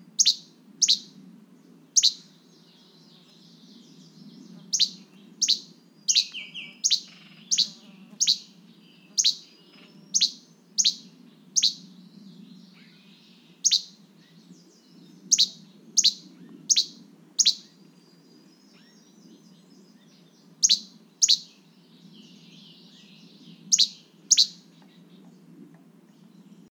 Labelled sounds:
Least Flycatcher (Empidonax minimus)
- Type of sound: call